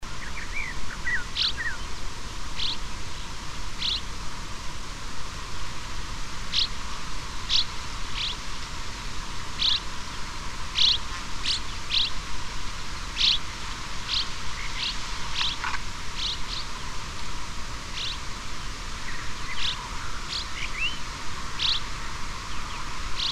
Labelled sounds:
Southern Rough-winged Swallow (Stelgidopteryx ruficollis)
- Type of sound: song
- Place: Finca El Emporio (represa), Villa de Leyva, Boyaca, Colombia
- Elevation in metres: 2000
- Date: 2002-06-24 09:30